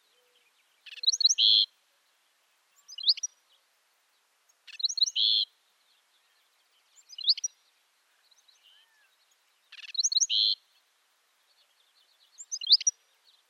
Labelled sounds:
Black-throated Sparrow (Amphispiza bilineata)
- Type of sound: song